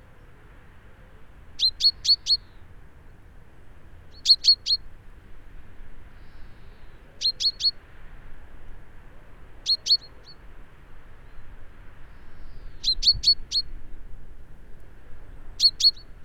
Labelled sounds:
Common Chaffinch (Fringilla coelebs)
- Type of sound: call